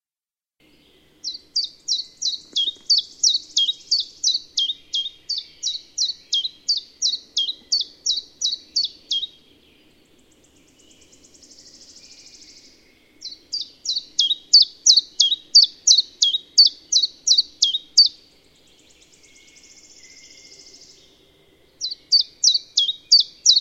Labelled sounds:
Common Chiffchaff (Phylloscopus collybita)
- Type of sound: song
- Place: Lake Wigry, Poland
- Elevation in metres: 150
- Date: 2012-05-04 07:00